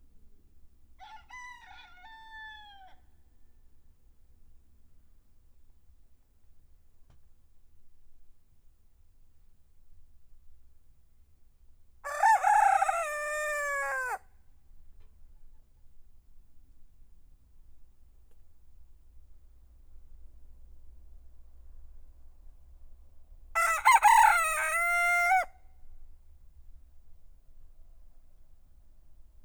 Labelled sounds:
Red Junglefowl (Gallus gallus)
- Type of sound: song